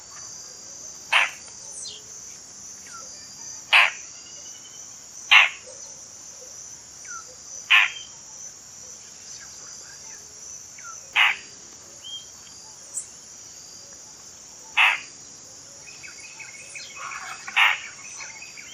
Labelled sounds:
Henna-capped Foliage-gleaner (Clibanornis rectirostris)
- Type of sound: song
- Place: Setor Samambaia, mata seca, perto da UFG-Agronomia, Goiânia-Goiás, Brazil
- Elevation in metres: 750
- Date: 2019-04-04 7:45